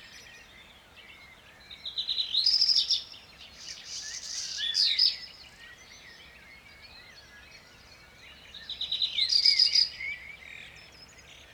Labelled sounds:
Black Redstart (Phoenicurus ochruros)